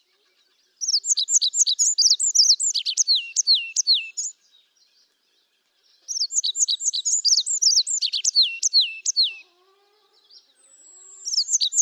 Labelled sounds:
Olive-backed Pipit (Anthus hodgsoni)